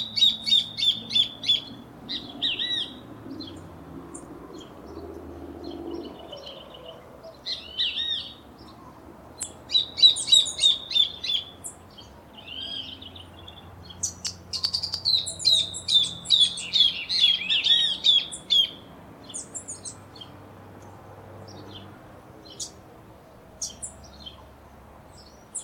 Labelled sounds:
Orange-eyed Thornbird (Phacellodomus erythrophthalmus)
- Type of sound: song